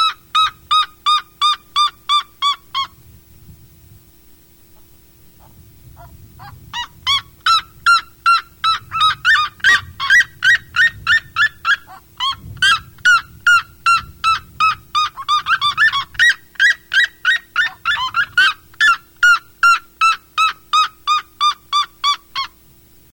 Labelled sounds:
Red-legged Seriema (Cariama cristata)